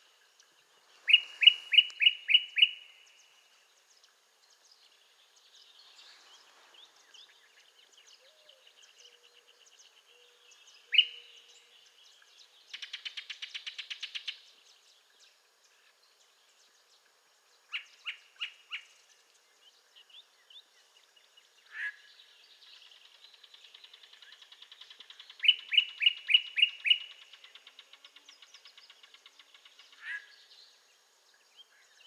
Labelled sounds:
Yellow-breasted Chat (Icteria virens)
- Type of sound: song